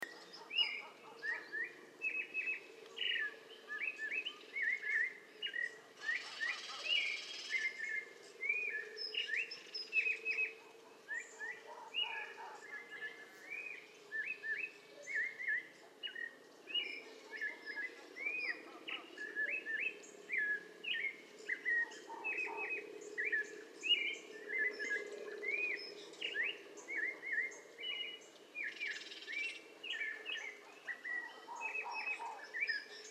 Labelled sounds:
White-throated Thrush (Turdus assimilis)
- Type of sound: song
- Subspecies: lygrus
- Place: Reserva Ecológica Sierra de San Juan--La Noria, Nayarit, Mexico
- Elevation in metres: 1100
- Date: 2019-04-24 10:01